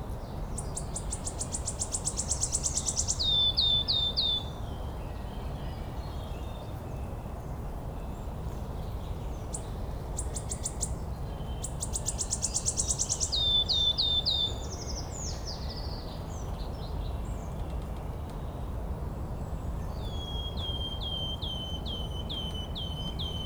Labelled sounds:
Wood Warbler (Phylloscopus sibilatrix)
- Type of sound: song